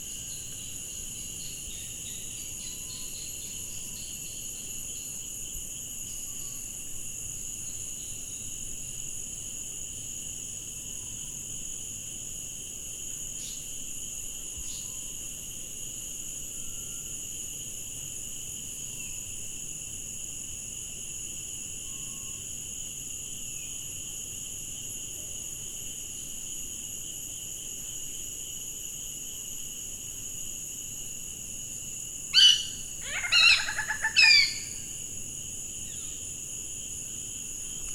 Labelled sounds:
Micronesian Megapode (Megapodius laperouse)
- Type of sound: song